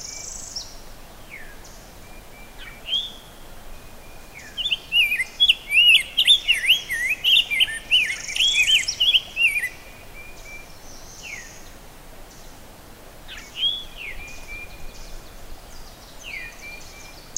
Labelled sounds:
Rose-breasted Grosbeak (Pheucticus ludovicianus)
- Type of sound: song